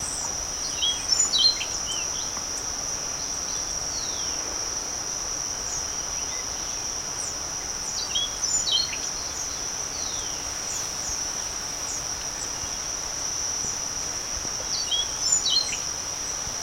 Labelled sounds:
Orange-billed Nightingale-Thrush (Catharus aurantiirostris)
- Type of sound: song
- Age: adult
- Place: Filandia, Quindío, Colombia
- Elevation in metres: 1800
- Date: 2020-02-22 07:00